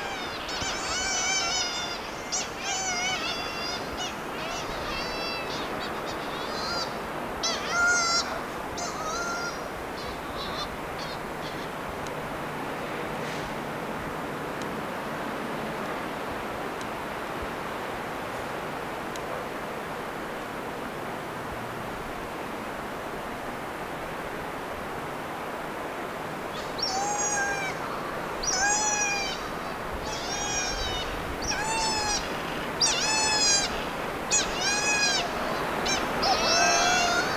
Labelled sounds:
Pink-footed Shearwater (Ardenna creatopus)
- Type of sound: call